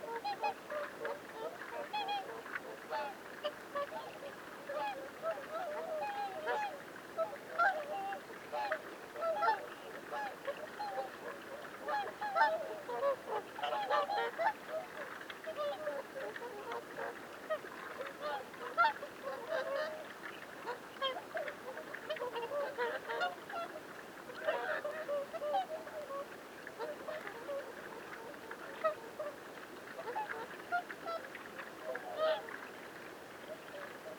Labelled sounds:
Whooper Swan (Cygnus cygnus)
- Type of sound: call